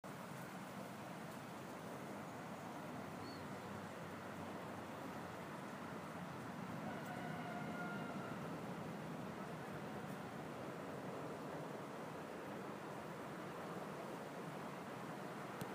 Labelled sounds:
Common Chiffchaff (Phylloscopus collybita)
- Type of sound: call
- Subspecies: tristis
- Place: Sestri Levante, Città Metropolitana di Genova, Liguria, Italy
- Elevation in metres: 10
- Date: 2016-01-05 09:30
- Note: Bird calling from the reeds alongside Petronio creek